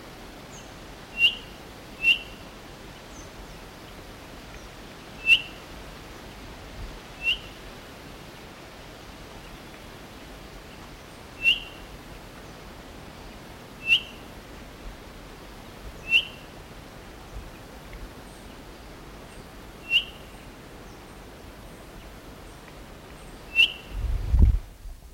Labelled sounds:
Yellow-throated Whistler (Pachycephala macrorhyncha)
- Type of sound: call